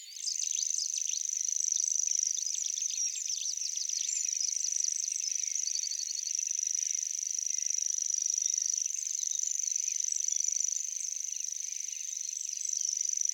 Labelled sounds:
Common Grasshopper Warbler (Locustella naevia)
- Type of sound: song
- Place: Middleton Lakes RSPB, Staffordshire, England, United Kingdom
- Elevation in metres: 60
- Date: 2021-04-14 07:00